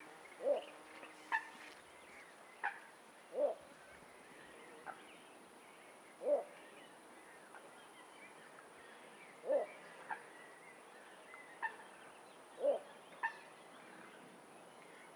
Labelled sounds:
Little Bittern (Ixobrychus minutus)
- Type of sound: song
- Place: Condé-sur-l'Escaut, Nord, Nord-Pas-de-Calais, France
- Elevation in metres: 30
- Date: 2015-07-10 17:15